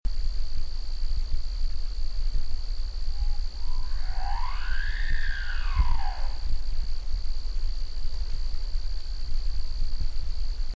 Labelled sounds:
Wattled Guan (Aburria aburri)
- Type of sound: song
- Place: Mindo, Pichincha, Ecuador
- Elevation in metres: 1400
- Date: 2005-11-26 5:20